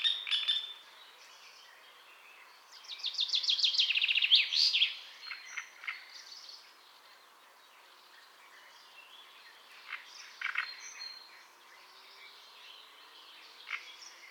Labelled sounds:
Great Reed Warbler (Acrocephalus arundinaceus)